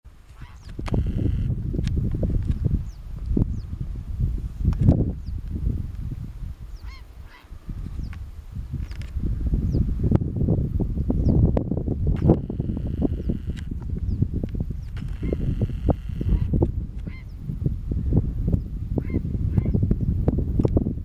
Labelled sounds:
Grey Heron (Ardea cinerea)
- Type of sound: flight call
- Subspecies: cinerea
- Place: Toky, Pidvolochys'kyi district, Ternopil's'ka oblast, Ukraine
- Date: 2013-07-19
- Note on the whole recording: a flock with 3 birds